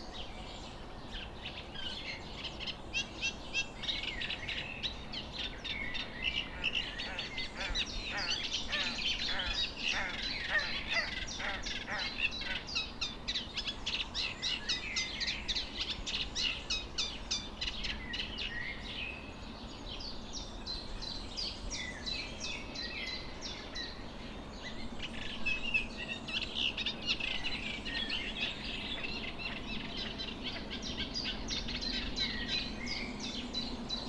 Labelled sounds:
Eurasian Reed Warbler (Acrocephalus scirpaceus)
- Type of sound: song